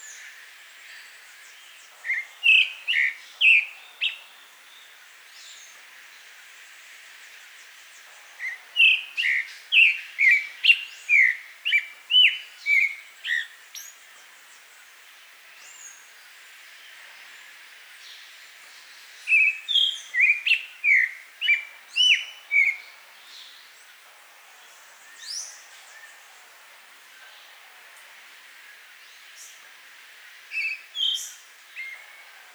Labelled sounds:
Creamy-bellied Thrush (Turdus amaurochalinus)
- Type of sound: song